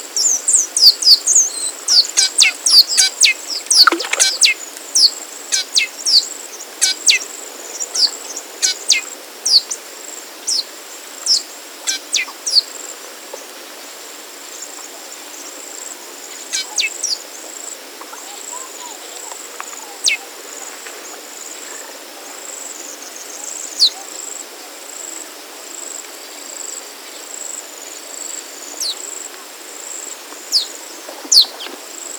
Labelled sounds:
Kilombero Weaver (Ploceus burnieri)
- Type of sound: song
- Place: Kilombero river (sailing on the river), near Ifakara bridge, Ulanga, Morogoro Region, Tanzania
- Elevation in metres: 245
- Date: 2019-06-30 09:37